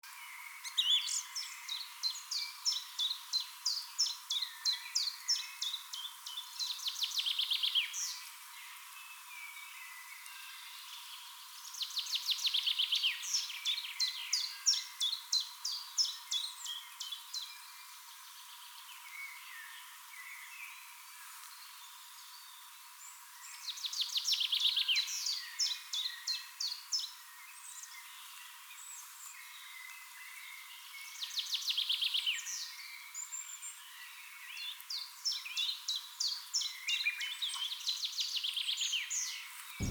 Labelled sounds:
Common Chiffchaff (Phylloscopus collybita)
- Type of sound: song
- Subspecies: abietinus
- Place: Urzhumskoye lesnichestvo, Zvenigovsky District, Mari El Republic, Russian Federation
- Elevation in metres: 70
- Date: 2014-04-19 11:30